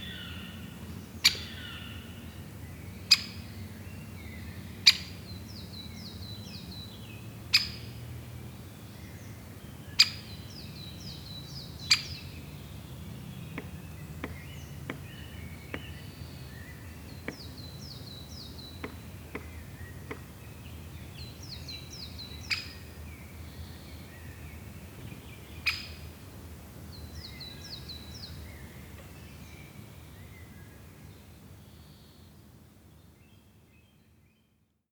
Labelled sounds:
Great Spotted Woodpecker (Dendrocopos major)
- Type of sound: call